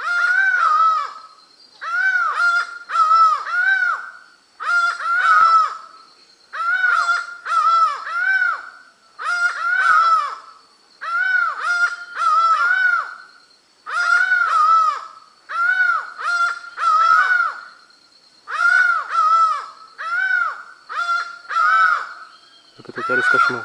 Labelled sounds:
Laughing Falcon (Herpetotheres cachinnans)
- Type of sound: song